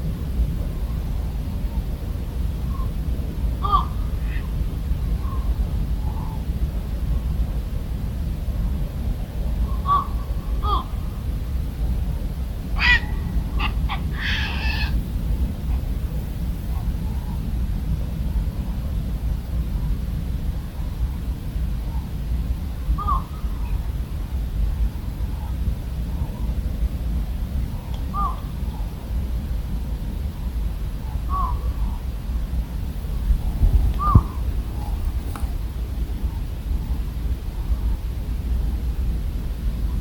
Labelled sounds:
Eurasian Bittern (Botaurus stellaris)
- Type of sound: flight call